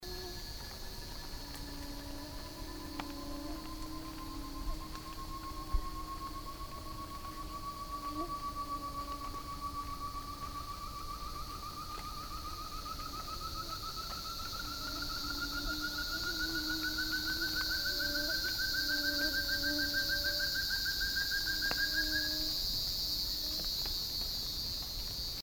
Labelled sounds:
Cryptic Antthrush (Chamaeza meruloides)
- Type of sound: song
- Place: Parque Nacional Itatiaia (Hotel Simon), Rio de Janeiro, Brazil
- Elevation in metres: 1080
- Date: 2004-02-23